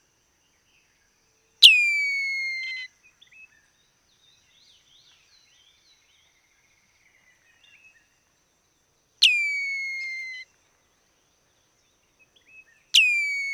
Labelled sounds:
Flammulated Flycatcher (Ramphotrigon flammulatum)
- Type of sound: call